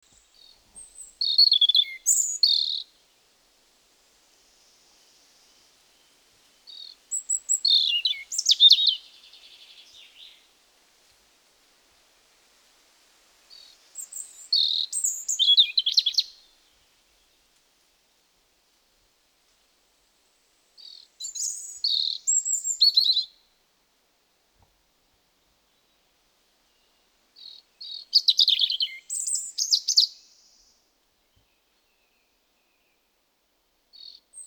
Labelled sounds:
European Robin (Erithacus rubecula)
- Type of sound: song
- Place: Voulaines-les-Templiers, Côte-d'Or, Burgandy, France
- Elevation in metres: 280
- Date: 1993-05-30 09:30